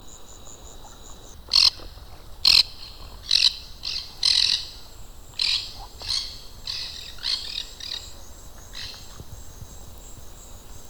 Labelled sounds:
Maroon-tailed Parakeet (Pyrrhura melanura)
- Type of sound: call
- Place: Cucuy road north of Sao Gabriel da Cachoeira, Amazonas, Brazil
- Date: 2006-07-20 16:00
- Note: ID certainty 100%. (Archiv. tape 392 side B track 27 seq. A)